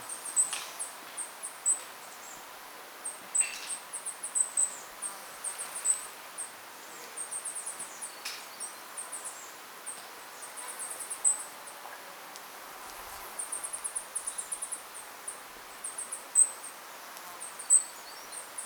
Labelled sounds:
Flamecrest (Regulus goodfellowi)
- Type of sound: song
- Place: Mount Sylvia, Taiwan
- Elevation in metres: 3500
- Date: 2020-06-23 11:00